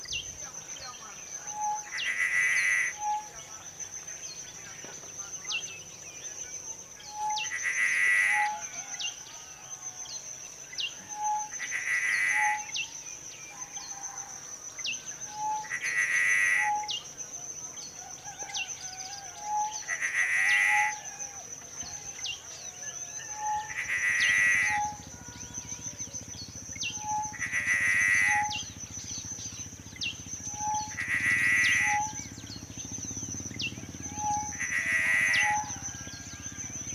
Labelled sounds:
Turati's Boubou (Laniarius turatii)
- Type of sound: song
- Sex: female, male
- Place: Parawi - nord Dalaba, Guinea
- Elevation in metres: 1200
- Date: 2022-05-22 07:00
- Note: Duet. Common species around Dalaba and Pita. Very active at this time of the year